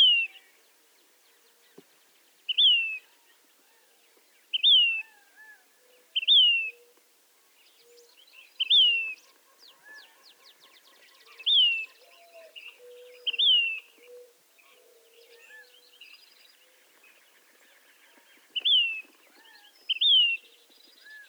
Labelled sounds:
Say's Phoebe (Sayornis saya)
- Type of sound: song